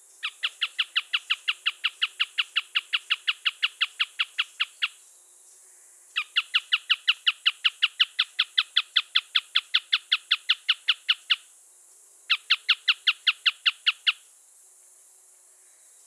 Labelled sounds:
Bolivian Tapaculo (Scytalopus bolivianus)
- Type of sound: call